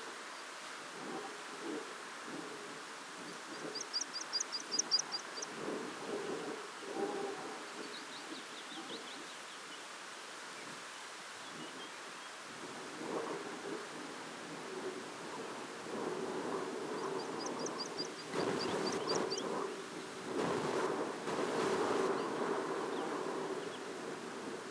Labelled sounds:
Meadow Pipit (Anthus pratensis)